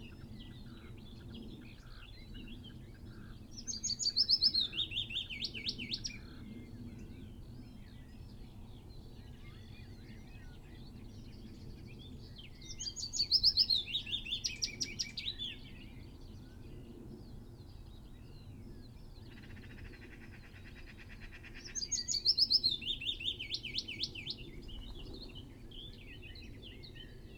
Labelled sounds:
Willow Warbler (Phylloscopus trochilus)
- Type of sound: song